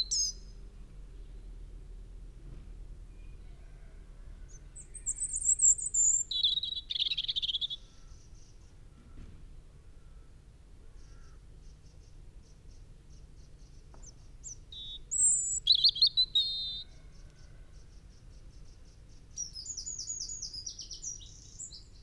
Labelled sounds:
European Robin (Erithacus rubecula)
- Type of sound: song